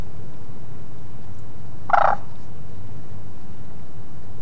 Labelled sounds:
Common Moorhen (Gallinula chloropus)
- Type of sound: call, low call
- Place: Ireland (near Cobh), Cork, County Cork, Ireland
- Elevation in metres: 30
- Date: 2021-03-13 9:00